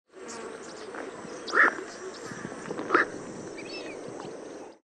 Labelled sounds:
Black-crowned Night Heron (Nycticorax nycticorax)
- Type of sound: call
- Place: Nylsvley Nature Reserve, Limpopo, South Africa
- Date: 2013-02-02 17:00